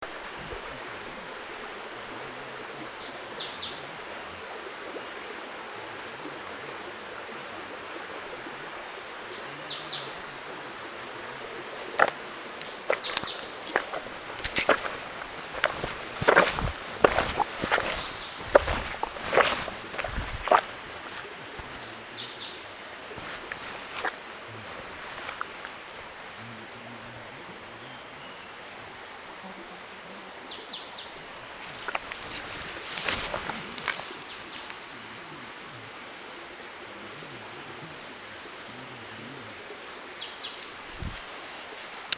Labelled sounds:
Black-faced Grosbeak (Caryothraustes poliogaster)
- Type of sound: song
- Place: El, Limon, Olancho Department, Honduras
- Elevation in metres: 200
- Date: 2017-02-08 08:30